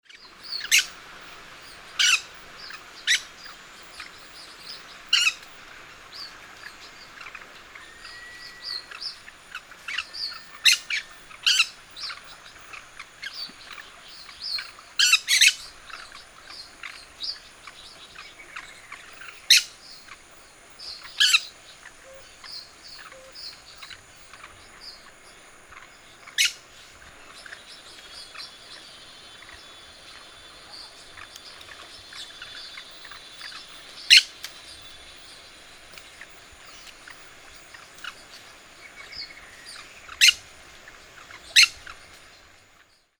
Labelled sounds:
Santarem Parakeet (Pyrrhura amazonum)
- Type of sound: call
- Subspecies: amazonum
- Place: Cristalino Jungle Lodge, MT, Brazil
- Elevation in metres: 200
- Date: 2011-08-10 15:25